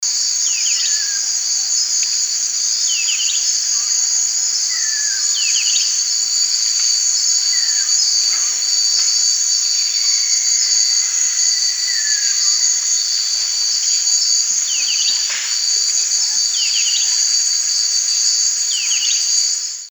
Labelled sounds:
Guianan Tyrannulet (Zimmerius acer)
- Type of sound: song
- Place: Anavilhanas Archipelago, Amazonas, Brazil
- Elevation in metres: 10
- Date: 2001-07-03 05:54
- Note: in flooded igapó forest